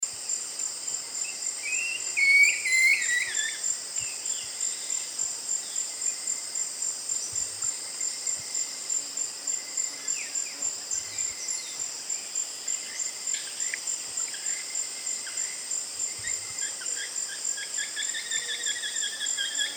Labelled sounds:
Long-tailed Woodcreeper (Deconychura longicauda)
- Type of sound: song
- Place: Bocatoma trail, Mitú, Colombia
- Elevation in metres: 190
- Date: 2014-02-22